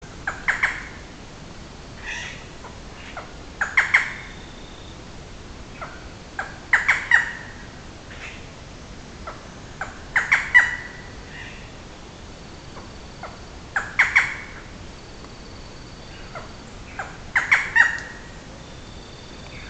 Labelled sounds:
Barred Forest Falcon (Micrastur ruficollis)
- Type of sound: call
- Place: Poções, Bahia, Brazil
- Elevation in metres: 1000
- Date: 2016-10-26 07:00